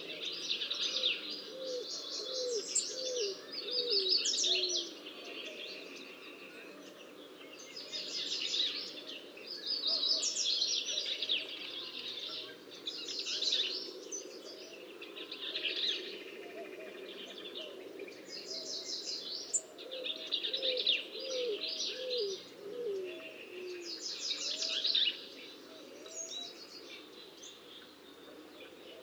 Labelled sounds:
Greater Roadrunner (Geococcyx californianus)
- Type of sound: song